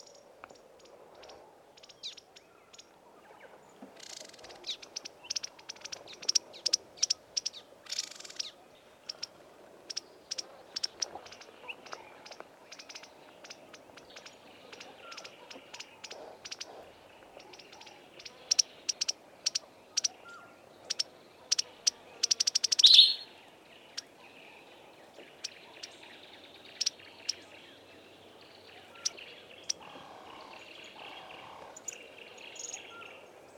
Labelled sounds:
African Firefinch (Lagonosticta rubricata)
- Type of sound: song
- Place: Makana Local Municipality (near Fort Brown), Western District, Eastern Cape, South Africa
- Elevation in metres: 280
- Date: 2021-04-07 08:30